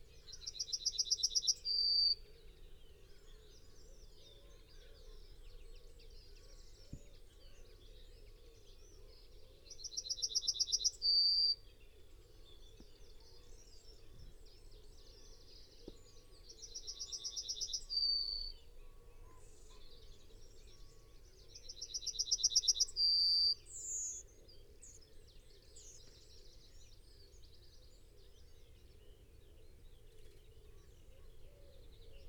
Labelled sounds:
Yellowhammer (Emberiza citrinella)
- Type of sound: song